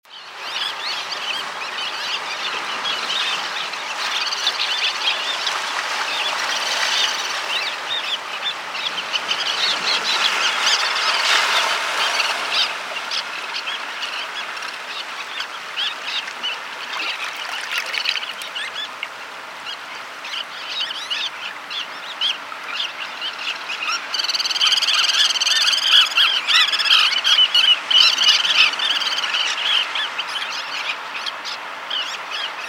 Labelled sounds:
Black Turnstone (Arenaria melanocephala)
- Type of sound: call
- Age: adult
- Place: Seaside Cove, Clatsop County, Oregon, United States
- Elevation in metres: 0
- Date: 2019-02-25 13:54